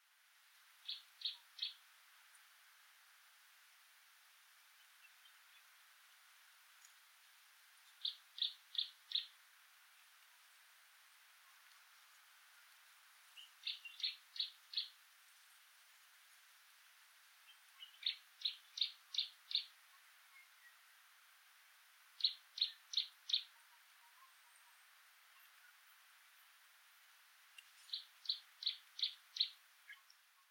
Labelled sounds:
Grey-backed Camaroptera (Camaroptera brevicaudata)
- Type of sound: song
- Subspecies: brevicaudata
- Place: Plateau NE of Coyah, Guinea
- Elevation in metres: 260
- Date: 2016-09-03 15:00